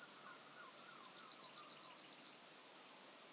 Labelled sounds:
Lesser Whitethroat (Curruca curruca)
- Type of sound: nocturnal flight call, song
- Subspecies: curruca
- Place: Knott End-on-Sea, Fylde, Lancashire, England, United Kingdom
- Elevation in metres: 0
- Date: 2019-04-19 04:38